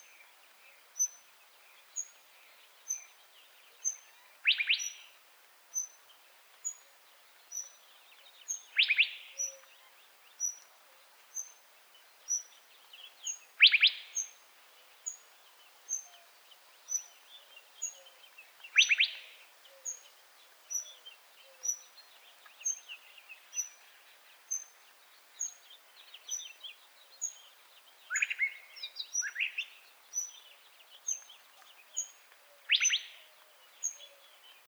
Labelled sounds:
Curve-billed Thrasher (Toxostoma curvirostre)